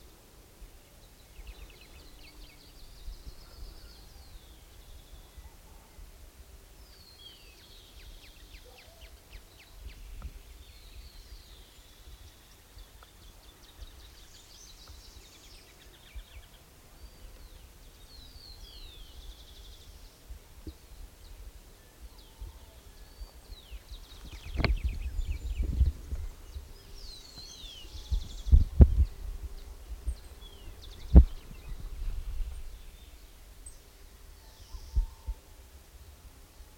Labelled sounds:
Golden-bellied Starfrontlet (Coeligena bonapartei)
- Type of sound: song